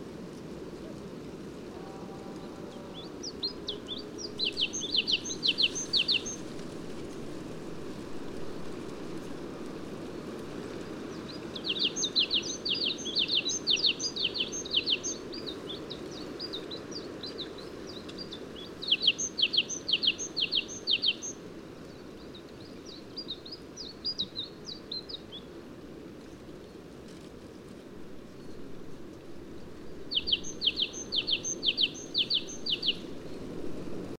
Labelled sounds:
Great Tit (Parus major)
- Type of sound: song